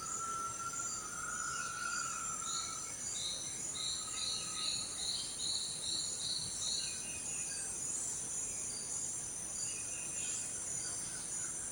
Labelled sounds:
Great Tinamou (Tinamus major)
- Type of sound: song